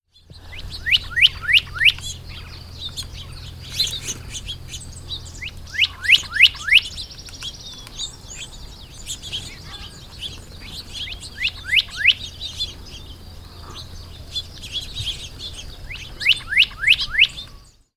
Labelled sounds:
Pyrrhuloxia (Cardinalis sinuatus)
- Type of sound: song
- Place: Patagonia Preserve, Santa Cruz County, AZ, United States
- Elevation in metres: 1200
- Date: 2017-07-04 08:20